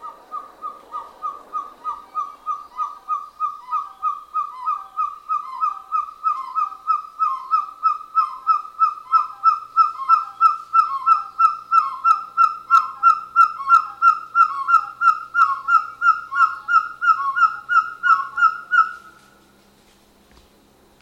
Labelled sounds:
Red-breasted Partridge (Arborophila hyperythra)